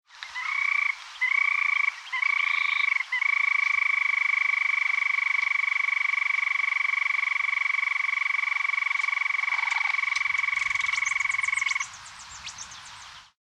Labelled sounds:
Pale-bellied Tapaculo (Scytalopus griseicollis)
- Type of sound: song
- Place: Onzaga road near Soata, Boyaca, Colombia
- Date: 2010-01-07 11:15